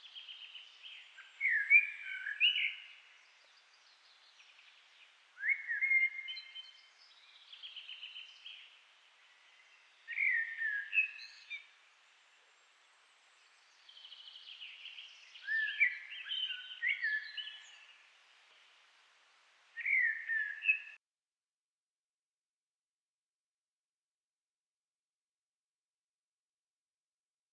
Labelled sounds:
Common Blackbird (Turdus merula)
- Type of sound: song